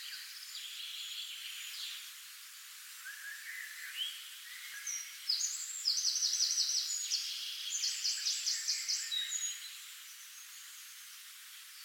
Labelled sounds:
Eurasian Wren (Troglodytes troglodytes)
- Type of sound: song